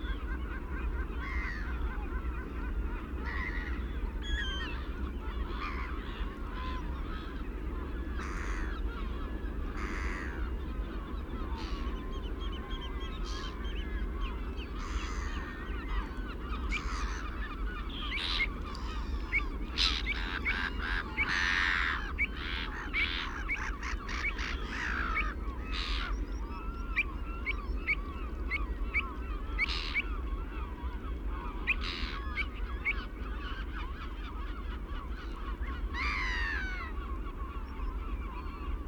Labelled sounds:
Black-headed Gull (Chroicocephalus ridibundus)